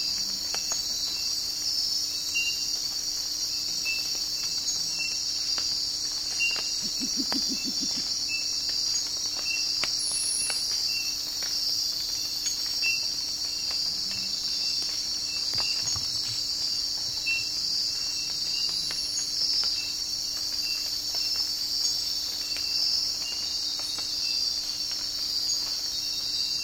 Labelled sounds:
Spectacled Owl (Pulsatrix perspicillata)